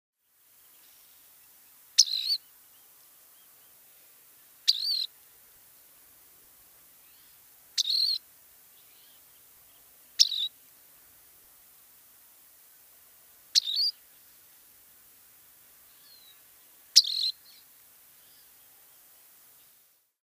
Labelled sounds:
Rock Wren (Salpinctes obsoletus)
- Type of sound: call
- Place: Otay Mountain, near Dulzura, San Diego County, California, United States
- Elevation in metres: 1000
- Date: 2020-07-16 08:09